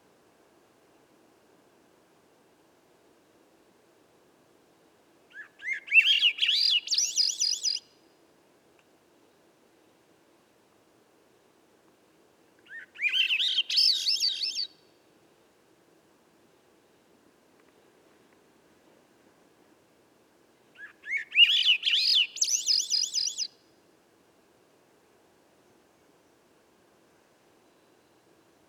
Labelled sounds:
Swainson's Thrush (Catharus ustulatus)
- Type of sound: song